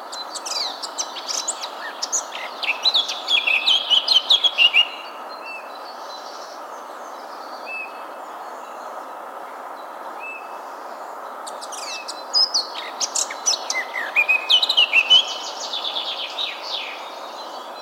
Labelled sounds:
Eurasian Blackcap (Sylvia atricapilla)
- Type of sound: song